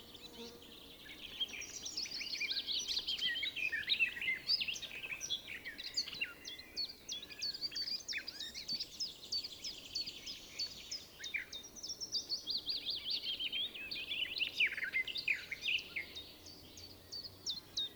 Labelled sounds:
Garden Warbler (Sylvia borin)
- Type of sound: song